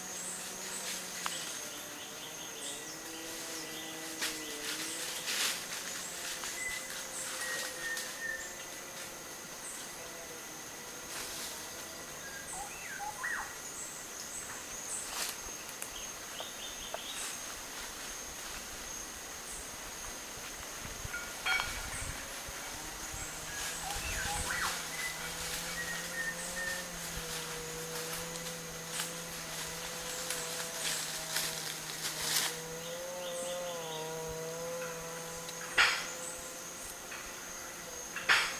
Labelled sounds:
Black-faced Antthrush (Formicarius analis)
- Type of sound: song